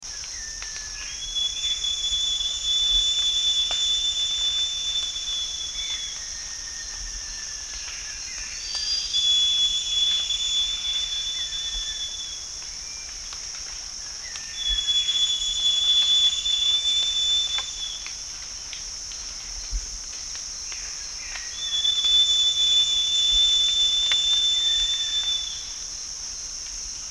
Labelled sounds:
Great Black Hawk (Buteogallus urubitinga)
- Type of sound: call
- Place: Cristalino Jungle Lodge, MT, Brazil
- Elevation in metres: 240
- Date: 2004-04-30